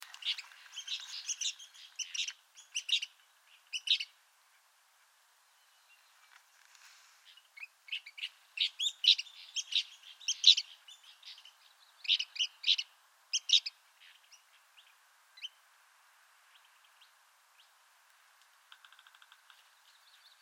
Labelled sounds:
Cordilleran Flycatcher (Empidonax occidentalis)
- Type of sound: call
- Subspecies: hellmayri
- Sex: male
- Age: adult
- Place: Hannagan Meadow region, Greenlee County, Arizona, United States
- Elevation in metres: 2700
- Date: 2019-05-29 18:03
- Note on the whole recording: two birds interacting 10-12 m up in conifers; interval shortened at 0:40, then vocalizing 12-15 m up two minutes later, male and female position notes